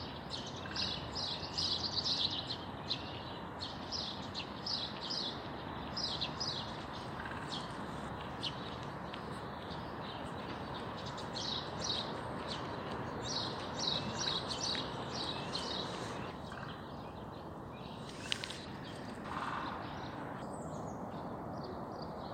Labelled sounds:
Great Spotted Woodpecker (Dendrocopos major)
- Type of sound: drumming